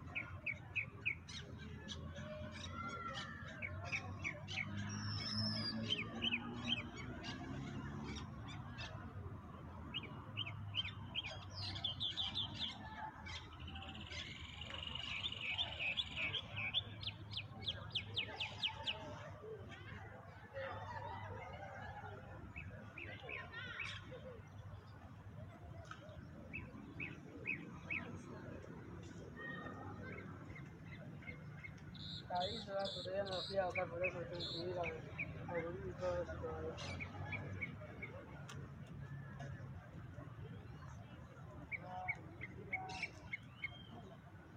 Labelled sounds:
White-banded Mockingbird (Mimus triurus)
- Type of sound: song